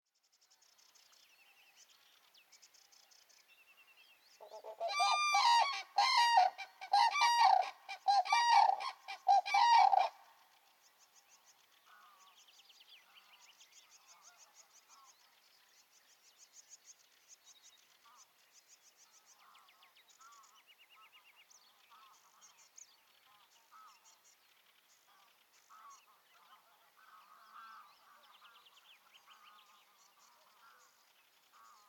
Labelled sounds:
Common Crane (Grus grus)
- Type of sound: duet
- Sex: female, male
- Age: adult
- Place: Skåraviken, Nyköping Municipality, Södermanlands län, Sweden
- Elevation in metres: 20
- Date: 2022-06-07